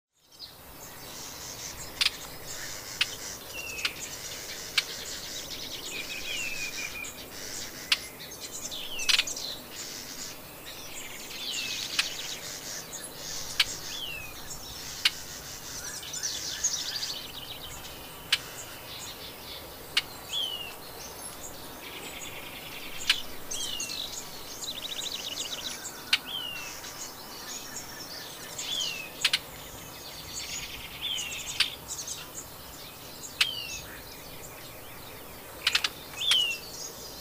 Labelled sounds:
Hooded Oriole (Icterus cucullatus)
- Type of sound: call
- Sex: male
- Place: Monument Rd and nearby trails, Tijuana River Valley, San Diego, California, United States
- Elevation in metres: 10
- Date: 2019-06-27 06:25